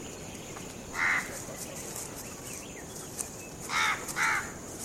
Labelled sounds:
House Crow (Corvus splendens)
- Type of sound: call
- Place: Sandarusi House, Tiwi, Kwale, South Coast, Kenya
- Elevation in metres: 10
- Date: 2012-10-26 07:00